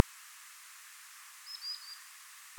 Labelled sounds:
Common Sandpiper (Actitis hypoleucos)
- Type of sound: flight call
- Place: Maarn, Utrechtse Heuvelrug, Utrecht, Netherlands
- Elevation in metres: 10
- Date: 2018-09-13 21:30